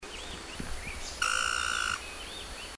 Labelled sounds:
Northern Bentbill (Oncostoma cinereigulare)
- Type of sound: song
- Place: Tikal National Park, old airstrip, Peten, Guatemala
- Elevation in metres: 240
- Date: 2013-03-11 07:00
- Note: Two birds seen in low secondary scrub along the edge of the old airstrip